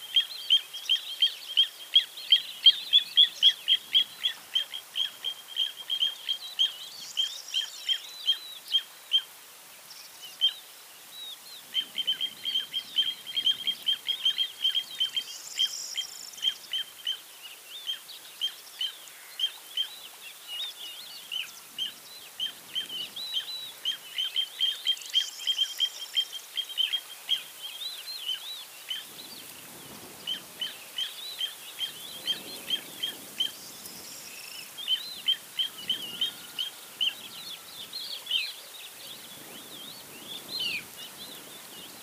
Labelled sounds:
Little Ringed Plover (Charadrius dubius)